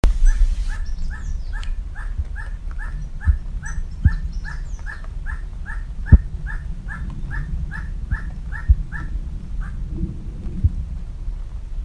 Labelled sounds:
Blue-throated Toucanet (Aulacorhynchus caeruleogularis)
- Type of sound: song
- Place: University of Georgia, Costa Rica
- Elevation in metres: 1100
- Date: 2017-10-23 12:00